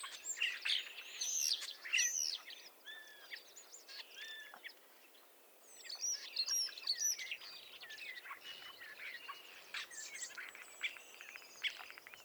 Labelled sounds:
Common Starling (Sturnus vulgaris)
- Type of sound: song